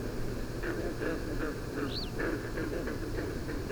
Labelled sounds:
Alder Flycatcher (Empidonax alnorum)
- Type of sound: nocturnal flight call
- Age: adult
- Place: Township Of Cavan Monaghan (near Millbrook), Peterborough County, Ontario, Canada
- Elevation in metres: 260
- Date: 2023-06-03 02:30
- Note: "Breeeer" call, uncertain if this is a true NFC or calling from the ground but suspect it is a local bird calling from the ground